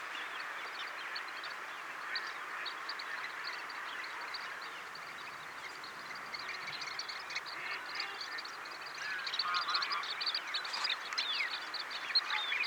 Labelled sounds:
Little Stint (Calidris minuta)
- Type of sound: flight call
- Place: Zavkhan, Uvs, Mongolia
- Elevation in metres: 1100
- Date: 2022-09-05 18:30